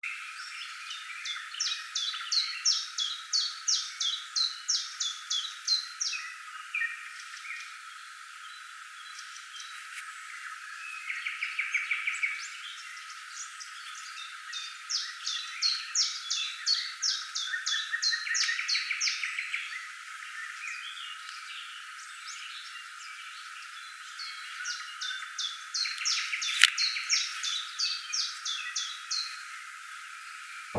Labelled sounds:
Common Chiffchaff (Phylloscopus collybita)
- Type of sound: song
- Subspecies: abietinus
- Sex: male
- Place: Cheboksary, gorod Cheboksary, Республика Чувашская - Чувашия, Russian Federation
- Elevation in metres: 190
- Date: 2014-05-26 19:00